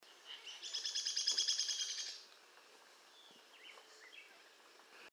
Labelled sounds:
Ladder-backed Woodpecker (Dryobates scalaris)
- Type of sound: rattle/whinny
- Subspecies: sinaloensis
- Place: Cañón Cieneguilla, Alamos, Sonora, MX, Mexico
- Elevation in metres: 400
- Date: 2018-07-22 07:04